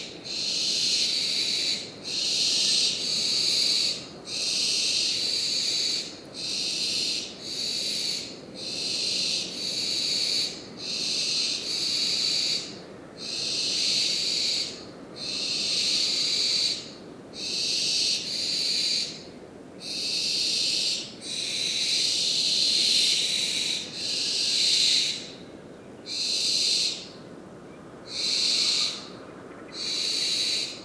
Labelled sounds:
Western Barn Owl (Tyto alba)